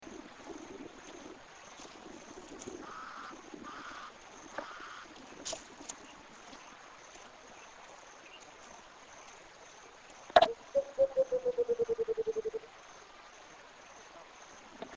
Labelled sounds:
Senegal Coucal (Centropus senegalensis)
- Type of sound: song
- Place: Botanical Gardens, University of Ghana, Accra, Ghana
- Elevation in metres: 70
- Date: 2013-07-02 07:30
- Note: presumably a small dove in tree in rather open country